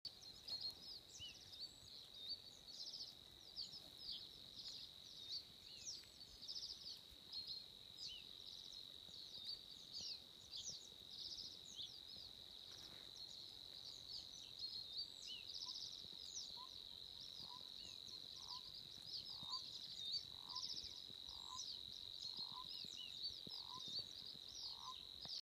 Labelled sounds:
Savi's Warbler (Locustella luscinioides)
- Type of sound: song
- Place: Ronneby Municipality, Blekinge län, Sweden
- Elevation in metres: 0
- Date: 2016-05-06 03:45